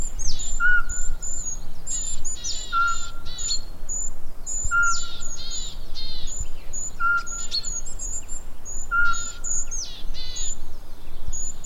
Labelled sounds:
Eurasian Pygmy Owl (Glaucidium passerinum)
- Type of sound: song
- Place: Habkern, Interlaken District, Canton of Bern, Switzerland
- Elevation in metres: 1300
- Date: 2014-05-18 08:30
- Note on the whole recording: mobbed by birds, same as XC178565. In large clearing of subalpine coniferous forest